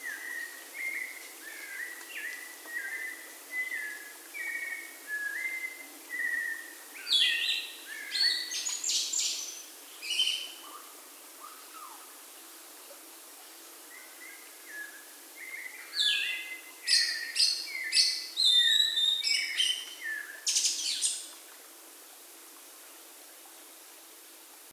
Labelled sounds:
Yellow-legged Thrush (Turdus flavipes)